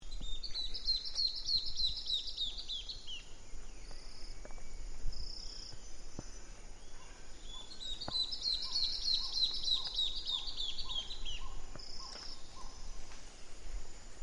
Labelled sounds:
Spot-backed Antbird (Hylophylax naevius)
- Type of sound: song
- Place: Cristalino Jungle Lodge, MT, Brazil
- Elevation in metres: 260
- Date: 2011-10-17 05:53
- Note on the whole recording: Along the trail to the old tower, in terra firme. Bird was probably about 10m away